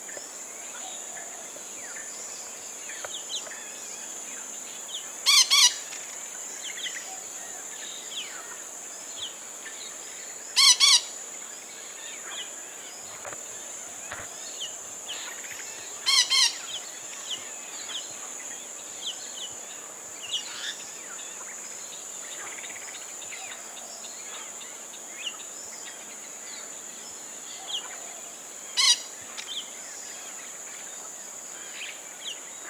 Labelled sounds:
Long-tailed Parakeet (Psittacula longicauda)
- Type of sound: call